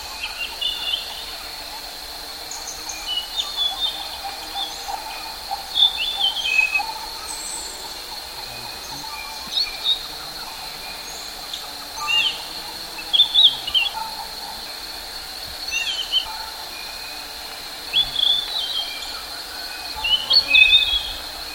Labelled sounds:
Bornean Leafbird (Chloropsis kinabaluensis)
- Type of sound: song
- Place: Bakalalan, Sarawak, Borneo, Malaysia
- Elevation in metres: 1200
- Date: 2014-11-04 16:00